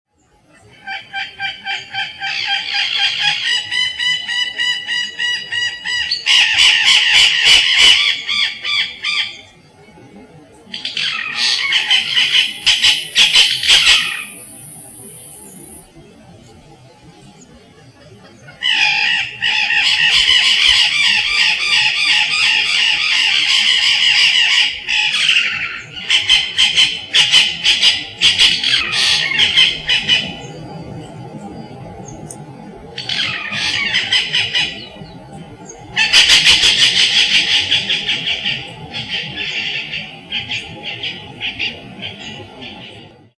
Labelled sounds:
White-fronted Amazon (Amazona albifrons)
- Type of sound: song
- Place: Santa Rosa National Park, Costa Rica